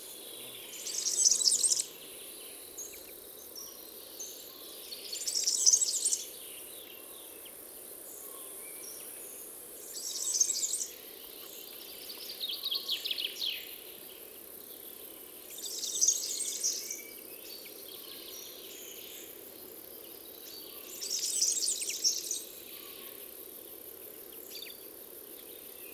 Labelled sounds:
European Serin (Serinus serinus)
- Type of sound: song
- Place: Lesbos Prefecture (near Achladeri), North Aegean, Egeo, Greece
- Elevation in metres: 10
- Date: 2016-05-30 11:00